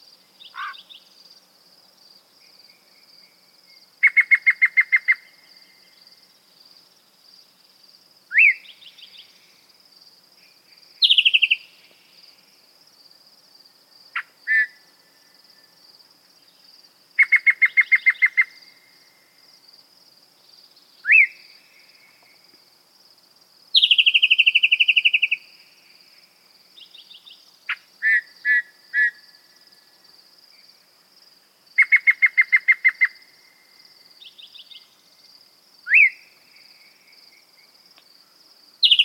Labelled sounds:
Yellow-breasted Chat (Icteria virens)
- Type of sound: song